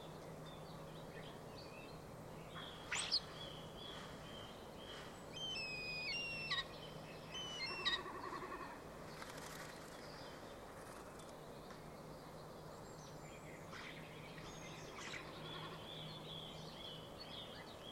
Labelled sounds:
Common Starling (Sturnus vulgaris)
- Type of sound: song